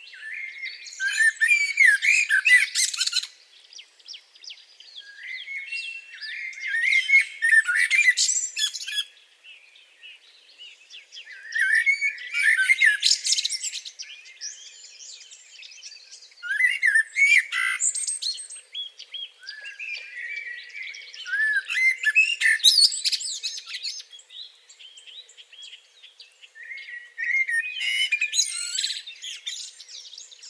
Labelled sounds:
Common Blackbird (Turdus merula)
- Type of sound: song